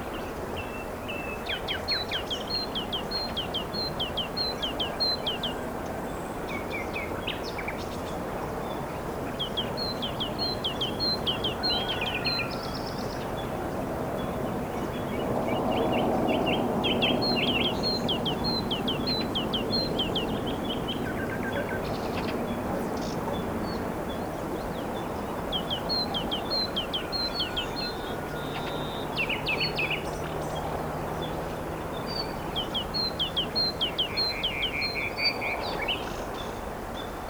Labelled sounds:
Great Tit (Parus major)